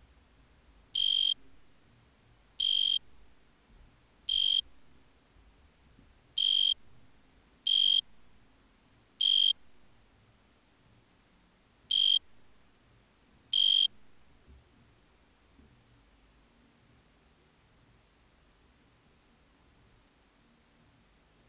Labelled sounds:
Tree Cricket (Oecanthus pellucens)
- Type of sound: calling song